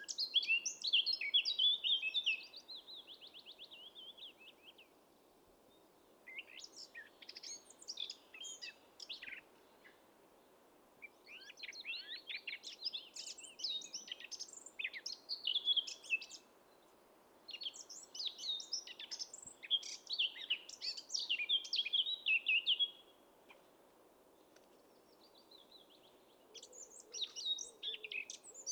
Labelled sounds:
Eurasian Blackcap (Sylvia atricapilla)
- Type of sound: song